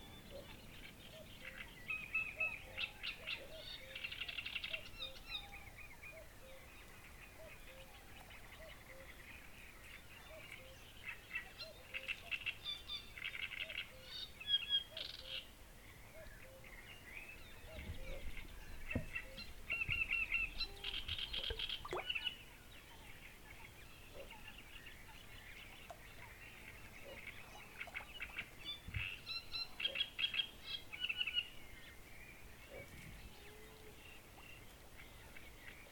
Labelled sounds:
Great Reed Warbler (Acrocephalus arundinaceus)
- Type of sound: song